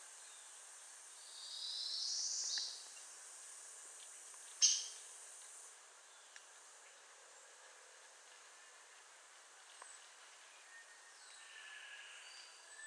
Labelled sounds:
Tropical Parula (Setophaga pitiayumi)
- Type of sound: song